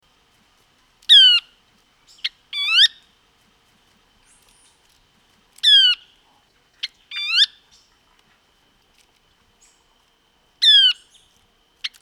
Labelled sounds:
White-lored Spinetail (Synallaxis albilora)
- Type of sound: song
- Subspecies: albilora
- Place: Pousada Piuval, Transpantaneira km 12, MT, Brazil
- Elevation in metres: 120
- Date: 2012-10-11 11:00
- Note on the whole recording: song from a bird low in a thicket in gallery forest, in response to playback